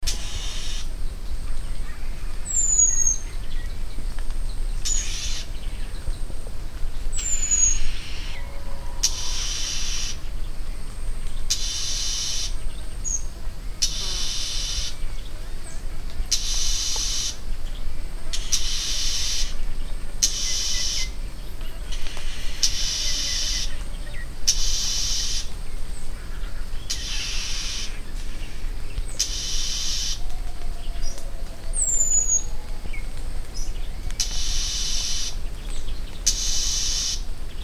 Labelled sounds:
Madagascar Magpie-Robin (Copsychus albospecularis)
- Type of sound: call
- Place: Amoronjia-Orangéa, Diana, Antsiranana Province, Madagascar
- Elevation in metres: 80
- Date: 2021-02-27 16:10